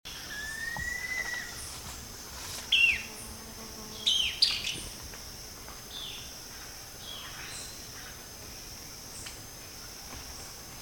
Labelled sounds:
Golden-headed Manakin (Ceratopipra erythrocephala)
- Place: PNN Chiribiquete, cunaré- Amú, Colombia
- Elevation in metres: 350
- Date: 2001-01-02